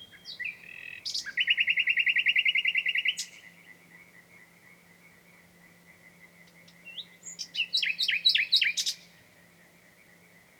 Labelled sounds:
Common Nightingale (Luscinia megarhynchos)
- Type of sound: song